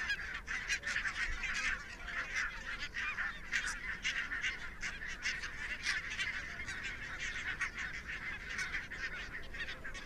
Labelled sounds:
Barnacle Goose (Branta leucopsis)